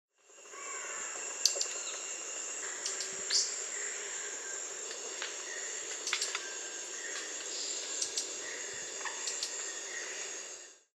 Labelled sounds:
Green-and-rufous Kingfisher (Chloroceryle inda)